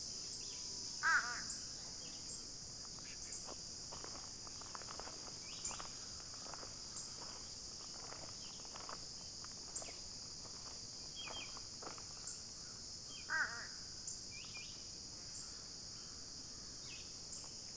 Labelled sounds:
Fish Crow (Corvus ossifragus)
- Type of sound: call
- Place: Healdton, Carter County, Oklahoma, United States
- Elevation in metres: 280
- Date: 2023-08-13 08:00